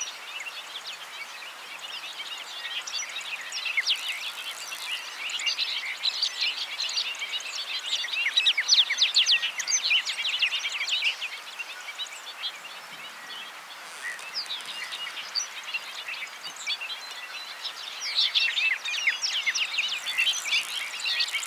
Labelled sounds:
Bobolink (Dolichonyx oryzivorus)
- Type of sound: song